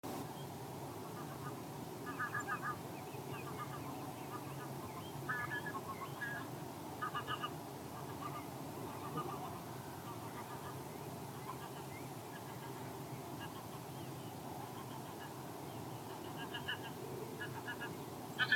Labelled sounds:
Greylag Goose (Anser anser)
- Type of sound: flight call
- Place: Augsburg, Siebenbrunn, wagu.wis, Germany
- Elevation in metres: 500
- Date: 2017-04-22 08:00